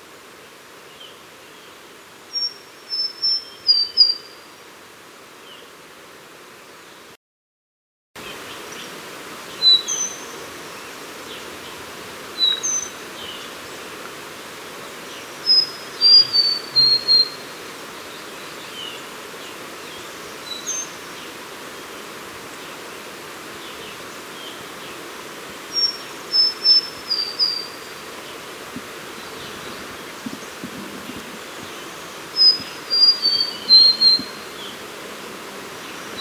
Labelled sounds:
Large-billed Leaf Warbler (Phylloscopus magnirostris)